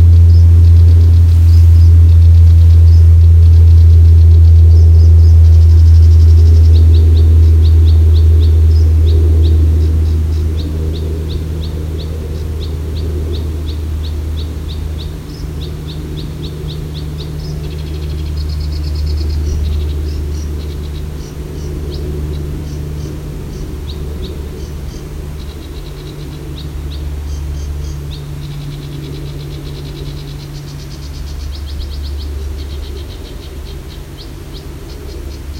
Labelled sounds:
Sedge Warbler (Acrocephalus schoenobaenus)
- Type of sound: song